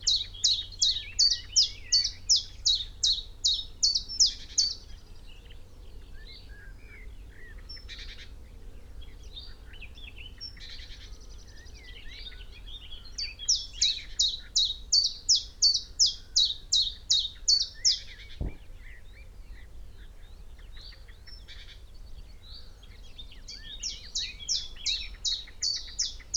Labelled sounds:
Common Chiffchaff (Phylloscopus collybita)
- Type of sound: song